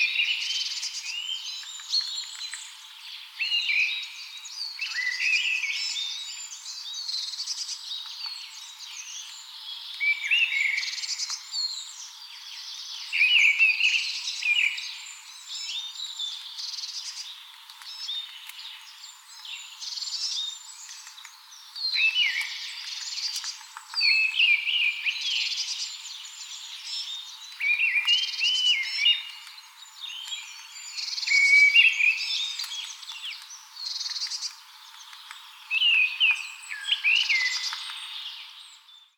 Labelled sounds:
Mistle Thrush (Turdus viscivorus)
- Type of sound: song